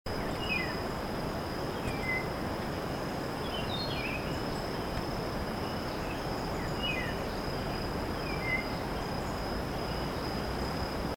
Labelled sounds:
Buff-throated Saltator (Saltator maximus)
- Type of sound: song
- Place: San Pedro (i.e. Cock of the Rock Lodge), Manu Road (1500-1700), Peru
- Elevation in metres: 1200
- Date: 2011-11-11 08:00